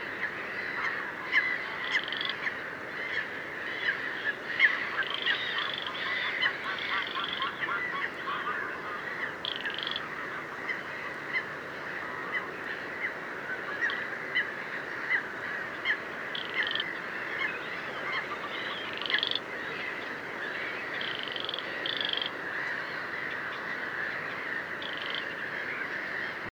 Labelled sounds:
Baillon's Crake (Zapornia pusilla)
- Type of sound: Song